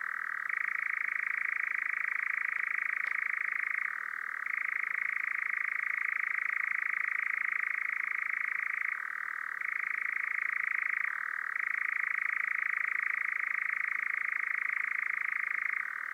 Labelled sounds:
European Nightjar (Caprimulgus europaeus)
- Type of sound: song